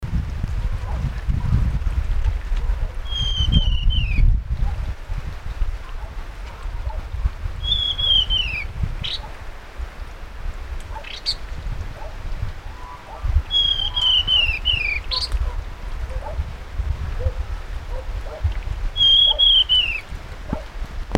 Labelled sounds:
Dusky Fulvetta (Schoeniparus brunneus)
- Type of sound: call
- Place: Da-Sueh Shan, Taichung, Taiwan
- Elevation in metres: 1300
- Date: 2023-12-08 07:30